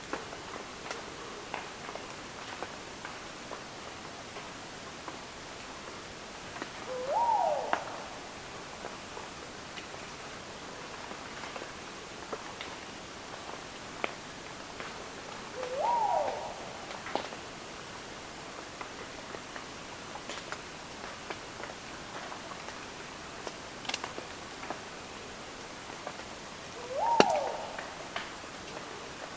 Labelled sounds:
African Wood Owl (Strix woodfordii)
- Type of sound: call